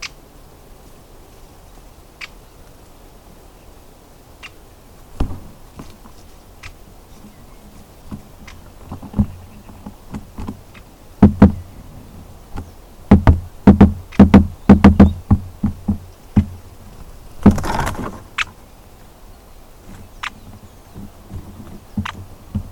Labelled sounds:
Great Spotted Woodpecker (Dendrocopos major)
- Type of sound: call